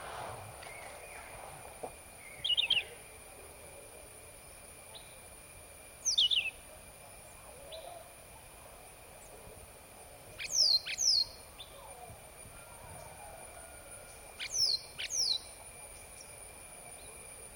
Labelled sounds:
White-browed Wagtail (Motacilla maderaspatensis)
- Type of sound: call